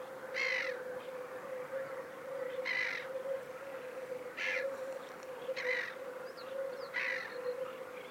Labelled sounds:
Black-headed Gull (Chroicocephalus ridibundus)
- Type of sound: call
- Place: Biebrzański NP, Gmina Jaświły, Mońki County, Podlaskie Voivodeship, Poland
- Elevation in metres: 110
- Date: 2022-06-05 15:00
- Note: marshes & bushes along a river bank